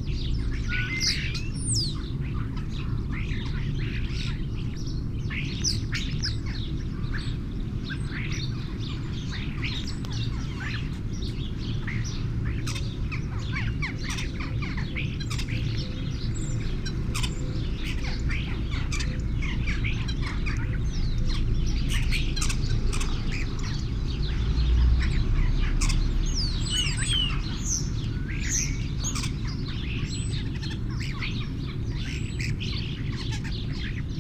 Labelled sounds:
Common Starling (Sturnus vulgaris)